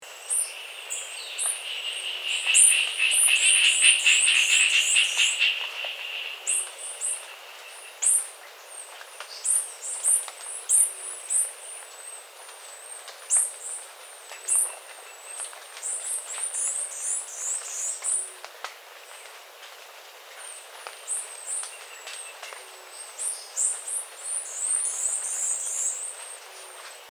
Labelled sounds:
Moustached Brushfinch (Atlapetes albofrenatus)
- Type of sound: call
- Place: RNA Hormiguero de Torcoroma, Ocaña, Norte de Santander, Colombia
- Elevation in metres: 1600
- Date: 2008-08-03 06:10
- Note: calls from a trio of birds